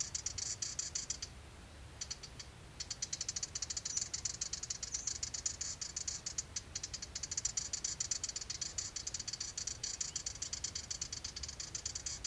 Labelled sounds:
Sardinian Warbler (Curruca melanocephala)
- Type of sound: alarm call